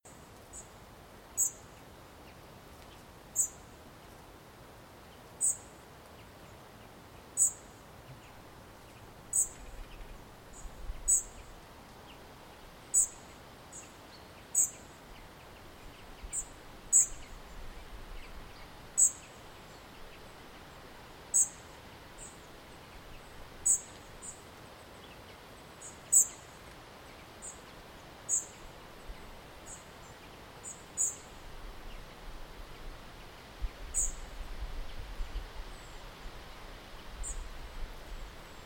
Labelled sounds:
Spotted Flycatcher (Muscicapa striata)
- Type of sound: song
- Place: Ruotila, Kouvola, Kymenlaakso, Finland
- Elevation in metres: 40
- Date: 2016-07-20 05:50